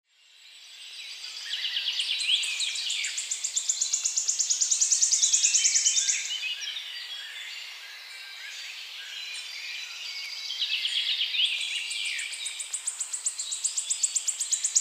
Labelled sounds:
Wood Warbler (Phylloscopus sibilatrix)
- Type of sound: song
- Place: Naturpark Stromberg-Heuchelberg, Baden-Württemberg, Germany
- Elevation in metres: 380
- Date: 2014-05-02
- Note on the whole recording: Part 1 of devided recording (part 2 XC17757). Morning